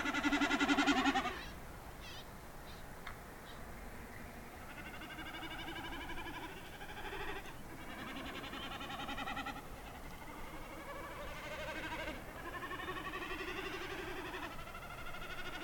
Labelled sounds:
Common Snipe (Gallinago gallinago)